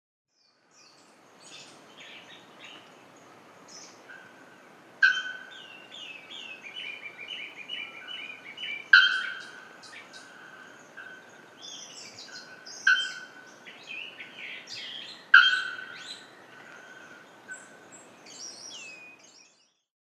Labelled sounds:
Bare-throated Bellbird (Procnias nudicollis)
- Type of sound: song
- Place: Paraibuna, São Paulo, Brazil
- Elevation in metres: 1300
- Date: 2016-11-20 09:30